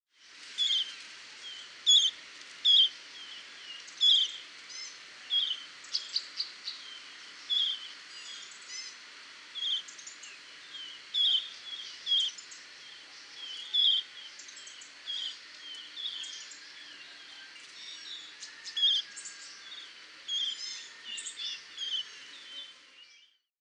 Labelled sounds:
Heuglin's White-eye (Zosterops poliogastrus)
- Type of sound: call
- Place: Negash lodge, Ethiopia
- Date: 2015-12-21 8:00